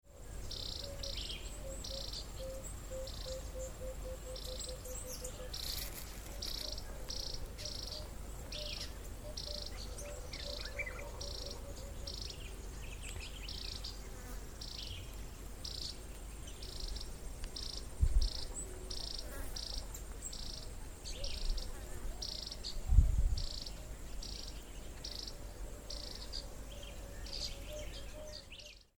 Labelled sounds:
Jameson's Firefinch (Lagonosticta rhodopareia)
- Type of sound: Call
- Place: Kingolwira, Morogoro, Tanzania
- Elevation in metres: 500
- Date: 2010-02-13 17:45